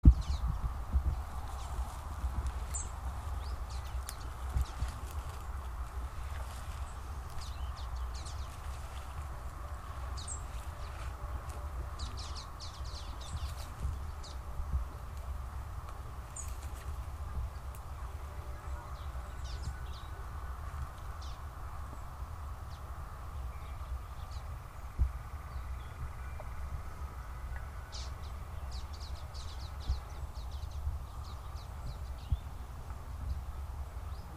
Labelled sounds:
Common Waxbill (Estrilda astrild)
- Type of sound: flight call
- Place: charca de diego puertas, los palacios, sevilla, andalucía, Spain
- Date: 2014-11-16